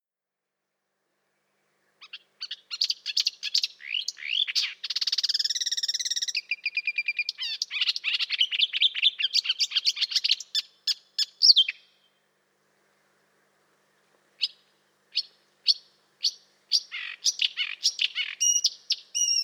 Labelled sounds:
Marsh Warbler (Acrocephalus palustris)
- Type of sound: song
- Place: Bodegraven, Bodegraven-Reeuwijk, Zuid-Holland, Netherlands
- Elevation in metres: 0
- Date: 2021-06-07 3:01